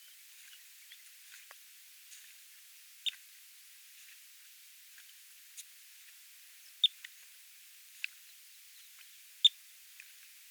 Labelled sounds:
Wilson's Plover (Charadrius wilsonia)